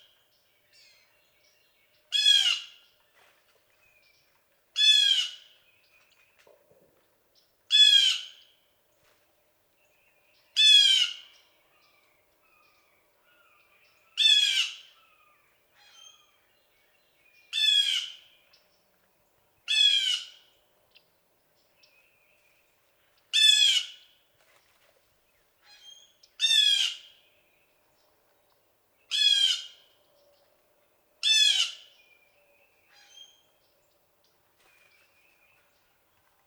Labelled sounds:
Blue Jay (Cyanocitta cristata)